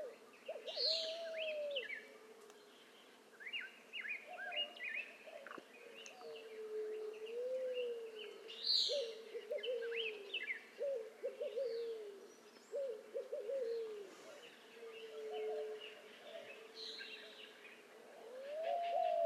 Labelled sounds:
Red-billed Pigeon (Patagioenas flavirostris)
- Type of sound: song